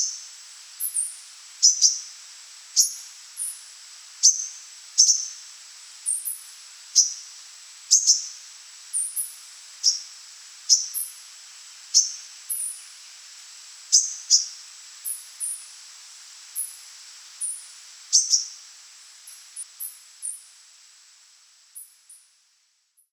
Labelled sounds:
Tawny-crested Tanager (Tachyphonus delatrii)
- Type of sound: call